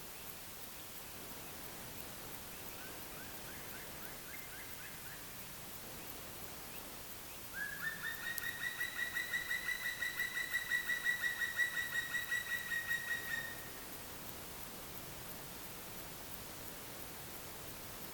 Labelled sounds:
Black Woodpecker (Dryocopus martius)
- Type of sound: song
- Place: Labergement-Sainte-Marie, Doubs, Bourgogne-Franche-Comté, France
- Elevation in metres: 900
- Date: 2021-03-16 06:00